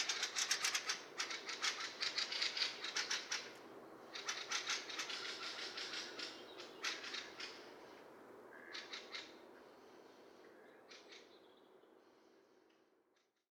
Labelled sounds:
Fieldfare (Turdus pilaris)
- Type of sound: alarm call